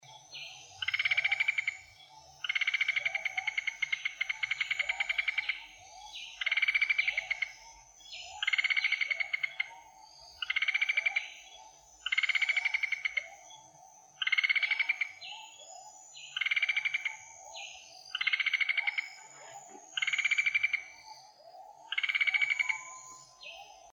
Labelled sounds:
Zimmer's Tody-Tyrant (Hemitriccus minimus)
- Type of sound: song
- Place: Carajás National Park - Parauapebas - Pará - Brasíl, Brazil
- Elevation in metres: 700
- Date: 2017-10-03 17:00